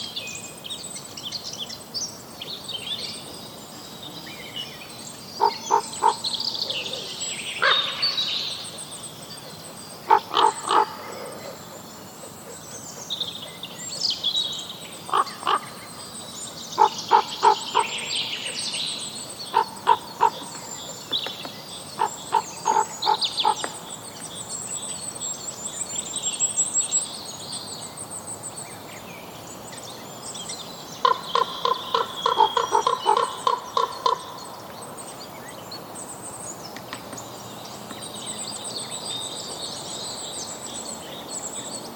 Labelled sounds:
Northern Raven (Corvus corax)